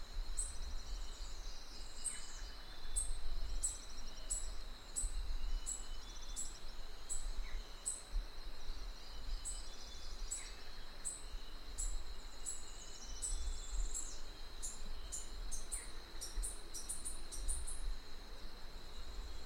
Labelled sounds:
Dusky Bush Tanager (Chlorospingus semifuscus)
- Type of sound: dawn song